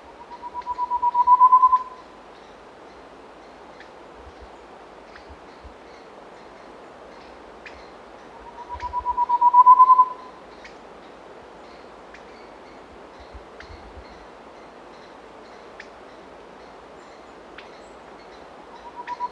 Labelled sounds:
Grey-naped Antpitta (Grallaria griseonucha)
- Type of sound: song